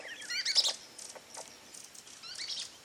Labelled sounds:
Mouse-colored Tyrannulet (Phaeomyias murina)
- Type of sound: song
- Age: adult
- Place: Porto Franco, Maranhão Ecopousada Brasil, Brazil
- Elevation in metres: 280
- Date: 2022-12-01 7:09
- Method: in the hand